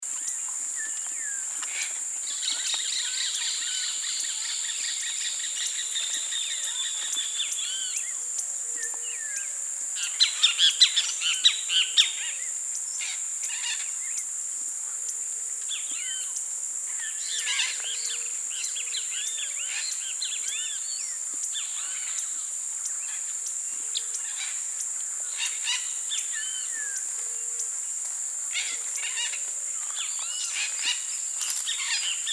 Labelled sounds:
White-tailed Goldenthroat (Polytmus guainumbi)
- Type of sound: call
- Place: La Verde, Estancia El Cutal, Beni Department, Bolivia
- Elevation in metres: 140
- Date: 2013-09-06 17:30